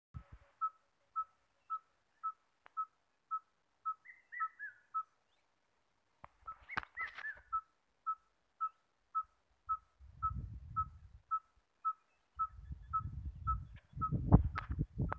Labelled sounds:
Red-fronted Tinkerbird (Pogoniulus pusillus)
- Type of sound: song
- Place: kwakilusu, oloitoktok, Kenya
- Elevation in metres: 1400
- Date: 2019-01-05 08:54